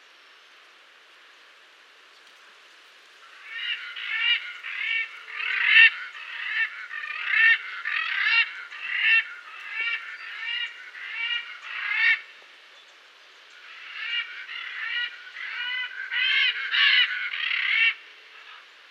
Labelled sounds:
Military Macaw (Ara militaris)
- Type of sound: call